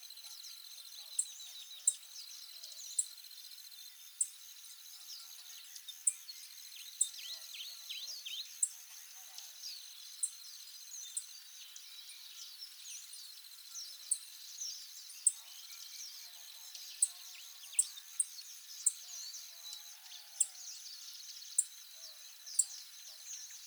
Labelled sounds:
Black-faced Bunting (Emberiza spodocephala)
- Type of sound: call